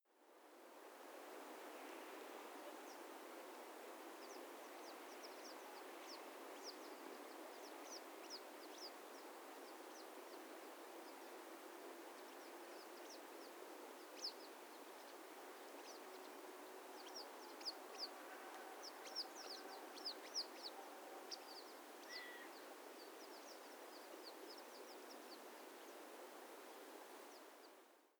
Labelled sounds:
Western Yellow Wagtail (Motacilla flava)
- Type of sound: flight call
- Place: Gmina Rydzyna (near Dąbcze), leszczyński, Wielkopolskie, Poland
- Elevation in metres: 90
- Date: 2020-08-23 19:33